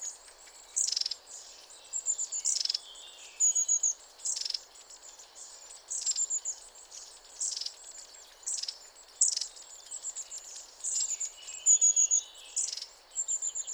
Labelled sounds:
Long-tailed Tit (Aegithalos caudatus)
- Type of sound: call